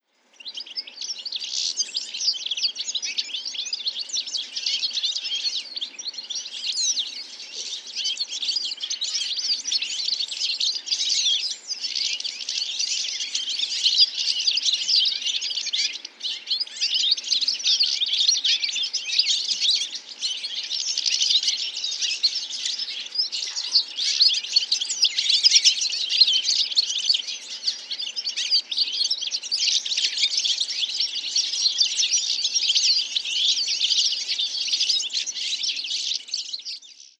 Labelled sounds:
European Goldfinch (Carduelis carduelis)
- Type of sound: call
- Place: Umeå stad, Västerbottens län, Sweden
- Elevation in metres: 10
- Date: 2021-11-17 13:00